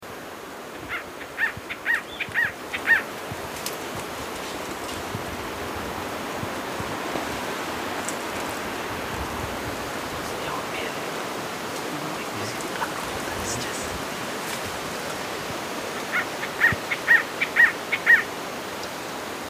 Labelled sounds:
Rio Branco Antbird (Cercomacra carbonaria)
- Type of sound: song
- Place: North of Lethem, Guyana
- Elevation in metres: 80
- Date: 2014-01-20 15:30